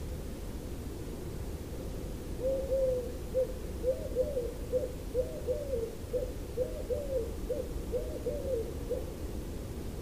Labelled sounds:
Eurasian Collared Dove (Streptopelia decaocto)
- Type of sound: call
- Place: Roosendaal, Roosendaal, Noord-Brabant, Netherlands
- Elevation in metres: 10
- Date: 2020-09-13 07:17